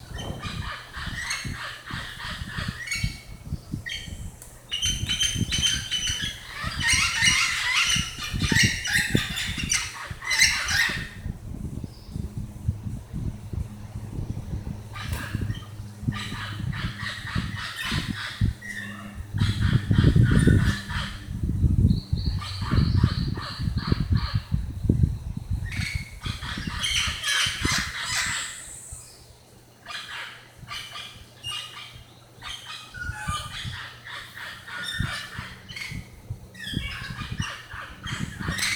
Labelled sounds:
Northern Mealy Amazon (Amazona guatemalae)
- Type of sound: call
- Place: Samasati Retreat, Limón, Costa Rica
- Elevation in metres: 20
- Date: 2017-02-26 01:30
- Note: Vocalizing from tree-tops - uncertain of what species. Typical Caribbean humid forest